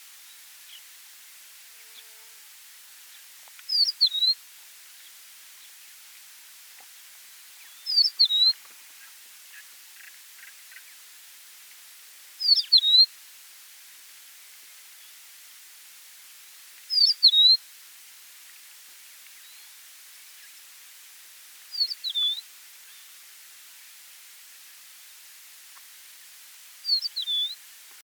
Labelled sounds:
Rufous-naped Lark (Mirafra africana)
- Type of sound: song